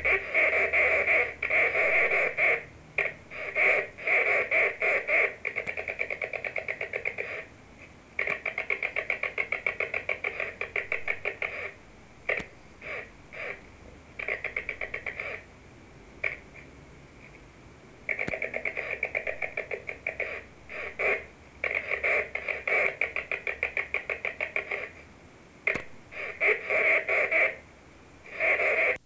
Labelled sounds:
Poecilimon martinae